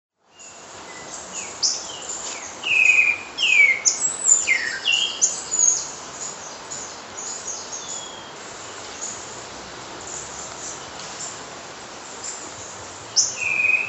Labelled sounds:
Grey Trembler (Cinclocerthia gutturalis)
- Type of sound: song
- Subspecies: macrorhyncha
- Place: Gros Islet, St Lucia
- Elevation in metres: 10
- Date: 2018-05-27 12:00